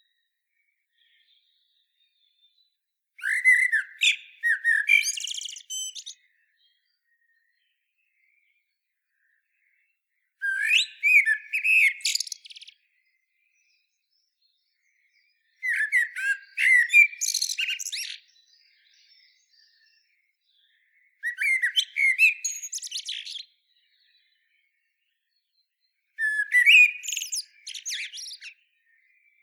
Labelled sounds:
Common Blackbird (Turdus merula)
- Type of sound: song